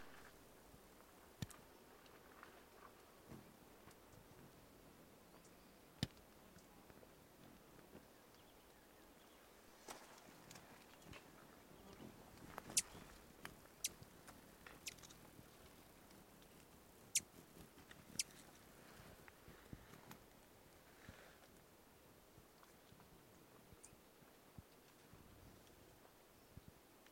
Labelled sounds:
Royal Sunangel (Heliangelus regalis)
- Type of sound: call
- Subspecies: regalis
- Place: 'Tepui' above cabañas Yankuam, Zamora-Chinchipe, Ecuador
- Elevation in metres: 1800
- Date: 2009-04-17 10:00